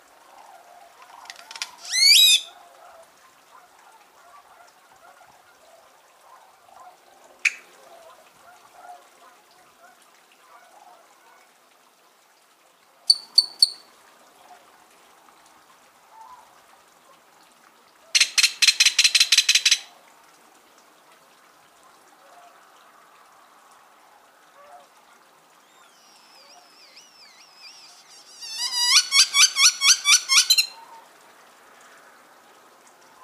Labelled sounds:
Great-tailed Grackle (Quiscalus mexicanus)
- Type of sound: song
- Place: Saguache, Saguache County, Colorado, United States
- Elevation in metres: 2300
- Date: 2019-03-17 12:41